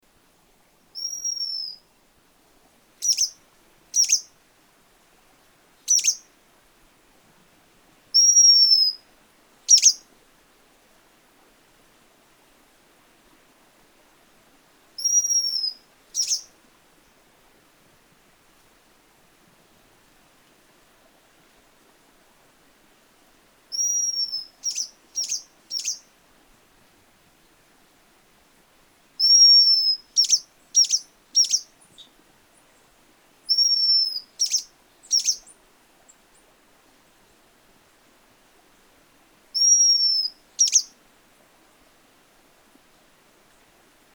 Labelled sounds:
Maroon-belted Chat-Tyrant (Ochthoeca thoracica)
- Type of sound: call, song
- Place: Apalla-Andamarca Road, Junin, Peru
- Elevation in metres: 2600
- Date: 2011-09-30 15:30
- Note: response to playback from a pair of birds along a small stream